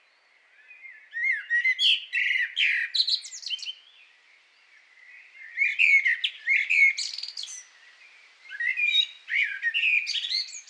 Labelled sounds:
Common Blackbird (Turdus merula)
- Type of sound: song